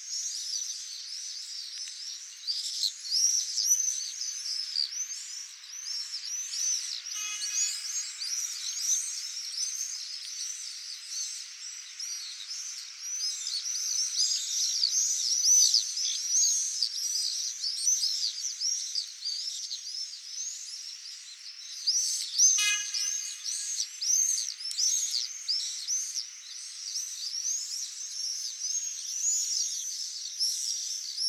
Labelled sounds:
Common Swift (Apus apus)
- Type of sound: call